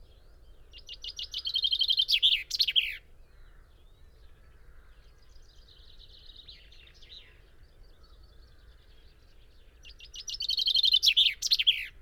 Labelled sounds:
Common Chaffinch (Fringilla coelebs)
- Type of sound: song